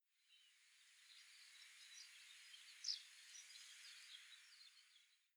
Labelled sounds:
Tawny Pipit (Anthus campestris)
- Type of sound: flight call
- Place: Breskens, Telpost, Netherlands
- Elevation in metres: 10
- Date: 2021-05-09 08:34